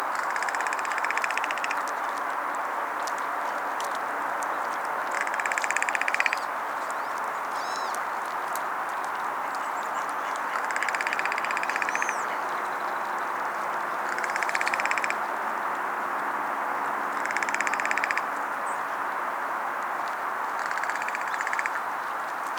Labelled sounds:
American Crow (Corvus brachyrhynchos)
- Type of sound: call
- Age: adult
- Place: Burnaby Lake Regional Park, British Columbia, Canada
- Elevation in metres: 10
- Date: 2019-11-11 09:00